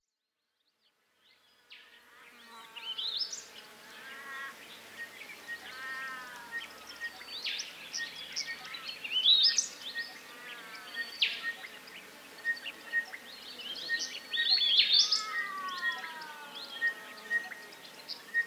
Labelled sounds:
Crested Bellbird (Oreoica gutturalis)
- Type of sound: song
- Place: Hillston, New South Wales, Australia
- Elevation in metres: 120
- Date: 2013-10-02 10:00
- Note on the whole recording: Longer sample featuring three different song types